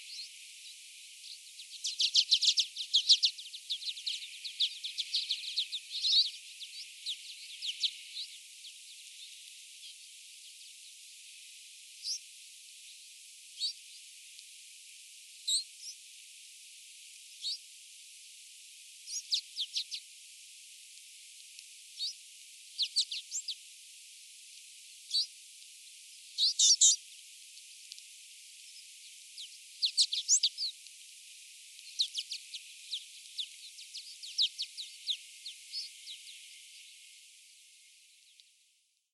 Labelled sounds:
Twite (Linaria flavirostris)